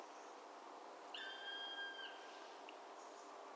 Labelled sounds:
Black Woodpecker (Dryocopus martius)
- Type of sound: call
- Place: Dourmeur, France
- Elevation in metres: 20
- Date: 2023-12-15 12:00